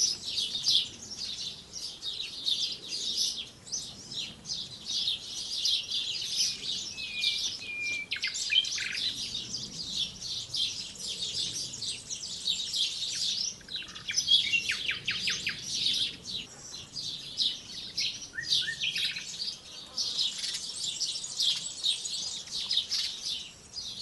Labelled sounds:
House Sparrow (Passer domesticus)